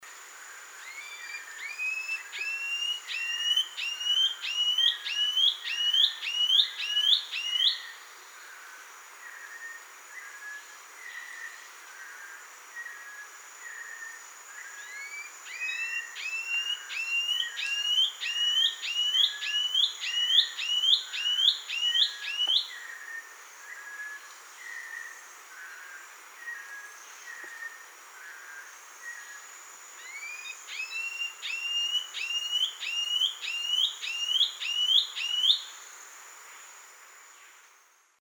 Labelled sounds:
Grey Antwren (Myrmotherula menetriesii)
- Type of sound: song
- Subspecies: omissa
- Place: Serra dos Carajás. Águas Claras, Brazil
- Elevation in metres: 390
- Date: 2002-02-01 12:19
- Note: Terra firme forest. Male, after playback